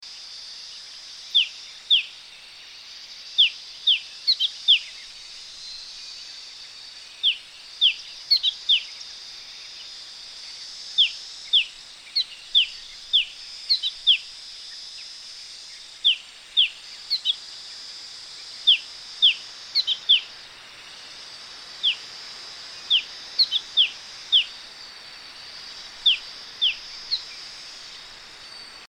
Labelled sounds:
Scarlet-chested Sunbird (Chalcomitra senegalensis)
- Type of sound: song
- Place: Riverbend Camp, Chingola, Copperbelt Province, Zambia
- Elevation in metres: 1300
- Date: 2022-10-06 10:00